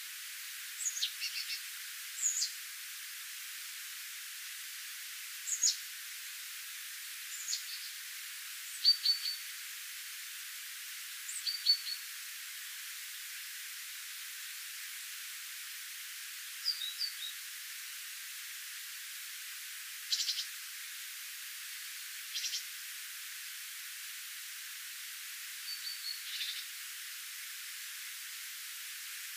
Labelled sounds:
Marsh Tit (Poecile palustris)